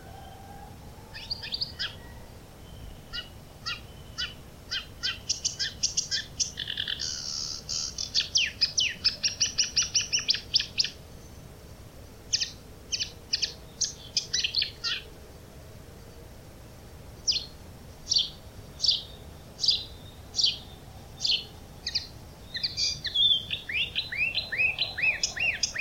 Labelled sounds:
Marsh Warbler (Acrocephalus palustris)
- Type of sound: song